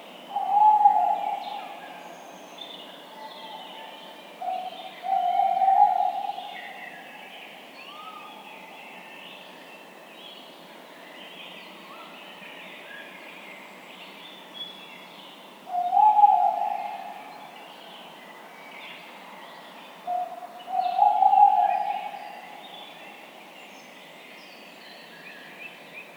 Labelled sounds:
Tawny Owl (Strix aluco)